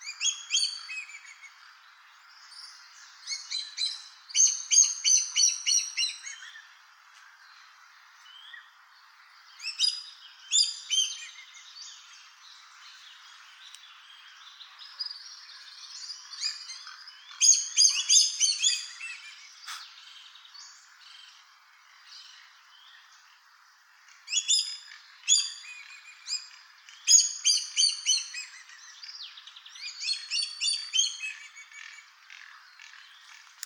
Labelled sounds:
Common Black Hawk (Buteogallus anthracinus)
- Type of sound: song